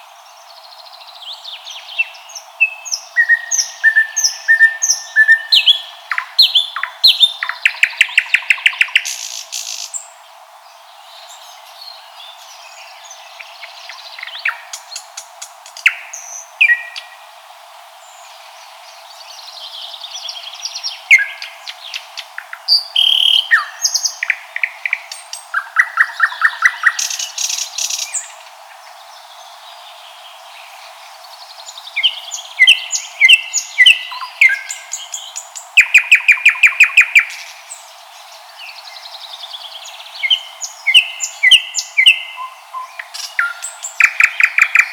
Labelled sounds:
Thrush Nightingale (Luscinia luscinia)
- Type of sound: song